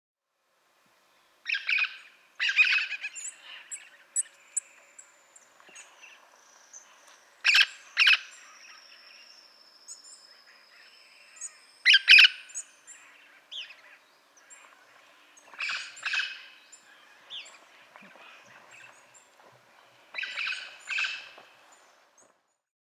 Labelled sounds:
Scaly-headed Parrot (Pionus maximiliani)
- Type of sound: call
- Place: Santa Laura pass, Salta, Argentina
- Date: 2013-10-16 08:00